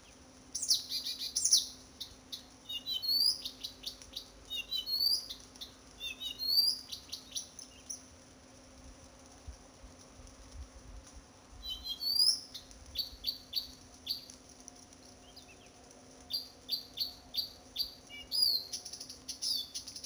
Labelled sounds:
Blyth's Reed Warbler (Acrocephalus dumetorum)
- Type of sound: song